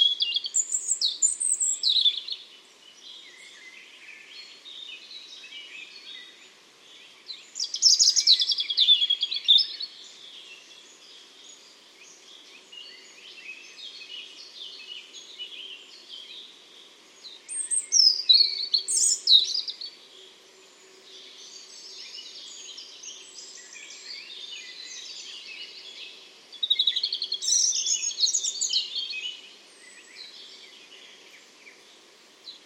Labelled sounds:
European Robin (Erithacus rubecula)
- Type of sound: song